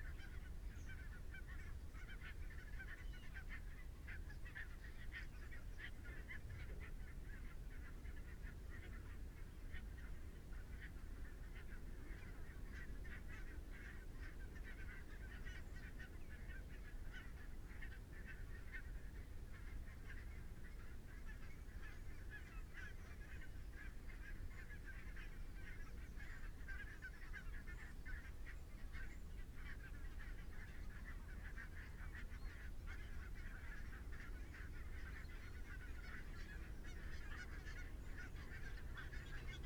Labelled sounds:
Barnacle Goose (Branta leucopsis)